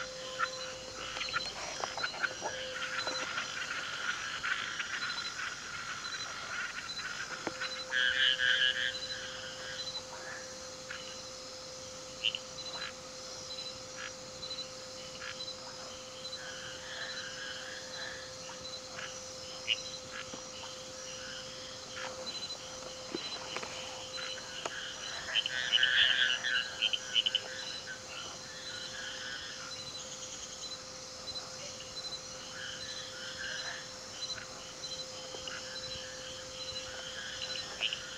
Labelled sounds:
Dendropsophus marmoratus